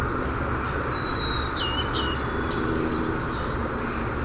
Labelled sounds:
White-crowned Sparrow (Zonotrichia leucophrys)
- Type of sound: song
- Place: Rivers Township (near West Alton), St. Charles County, Missouri, United States
- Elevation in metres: 130
- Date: 2019-12-23 10:37